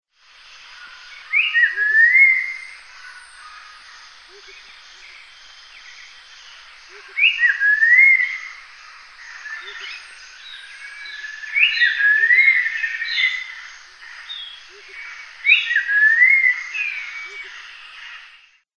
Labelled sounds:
Slate-colored Grosbeak (Saltator grossus)
- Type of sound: song
- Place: Lower Rio Caura area, Bolivar, Venezuela
- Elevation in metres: 50
- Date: 1997-03-24 08:00
- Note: ID certainty 100%. (Archiv. tape 56 side B track 32 seq. A)